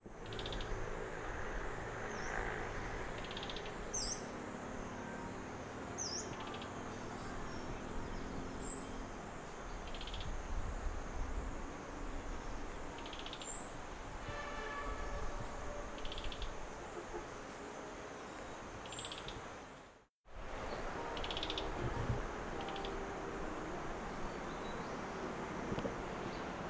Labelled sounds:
Mugimaki Flycatcher (Ficedula mugimaki)
- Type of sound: call
- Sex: male
- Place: Di Nong Trai, Ta Nung Valley, Vietnam
- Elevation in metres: 1300
- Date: 2019-12-30 08:00
- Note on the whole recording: Male calling from open trees along forest edge; c15-20' up. Two cuts of same bird taken in quick succession included. Also Yellow-browed Warbler calling